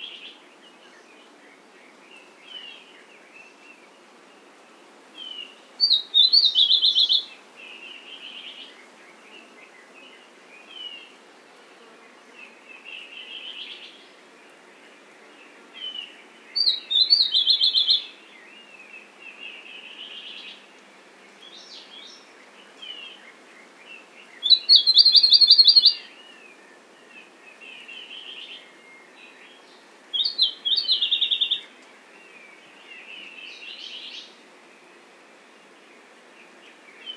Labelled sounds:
White-spectacled Warbler (Phylloscopus intermedius)
- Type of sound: song